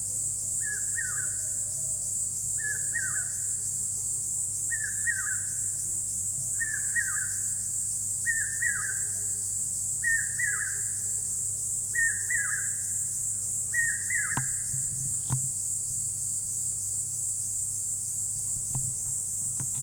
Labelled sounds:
Common Hawk-Cuckoo (Hierococcyx varius)
- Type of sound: song